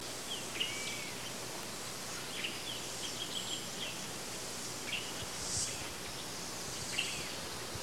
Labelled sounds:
Flame-colored Tanager (Piranga bidentata)
- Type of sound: call
- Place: Cola de Caballo area, Nuevo Leon, Mexico
- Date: 2000-05-29 10:00
- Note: ID certainty 100%. (Archiv. tape 101 side A track 40 seq. B)